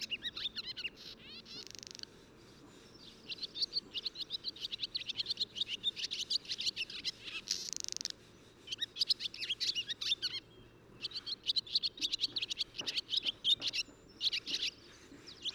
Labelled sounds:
Barn Swallow (Hirundo rustica)
- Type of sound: song
- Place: Gatteville-le-Phare, Manche, Normandie, France
- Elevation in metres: 0
- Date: 2020-05-16 11:30
- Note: A bird on an electric wire